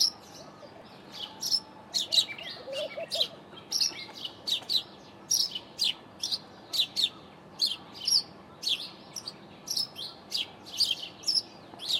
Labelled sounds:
House Sparrow (Passer domesticus)
- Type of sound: song